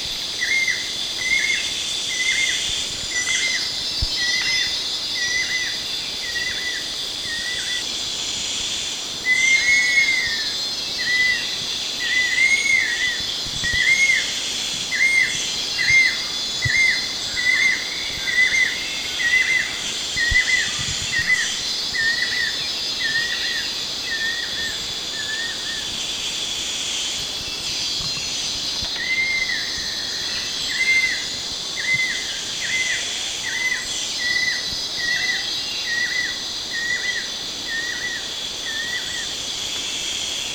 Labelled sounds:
Banded Kingfisher (Lacedo pulchella)
- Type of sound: song